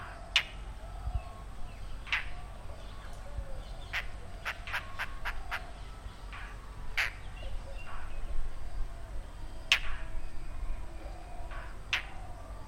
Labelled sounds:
Indian Roller (Coracias benghalensis)
- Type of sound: call
- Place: ICRISAT, Telangana, India
- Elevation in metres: 550
- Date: 2018-11-03 10:00